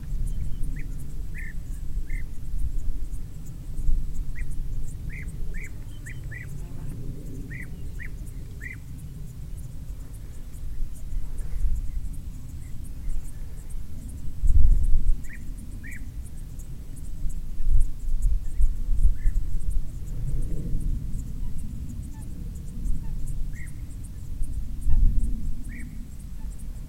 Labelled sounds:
European Bee-eater (Merops apiaster)
- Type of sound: flight call
- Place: Povljana, Općina Povljana, Zadar County, Croatia
- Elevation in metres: 0
- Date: 2014-07-09 17:00